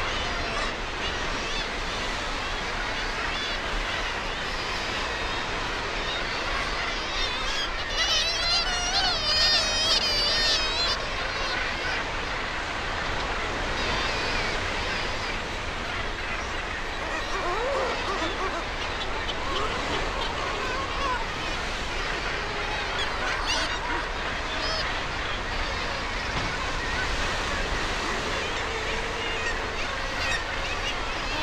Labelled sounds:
Black-legged Kittiwake (Rissa tridactyla)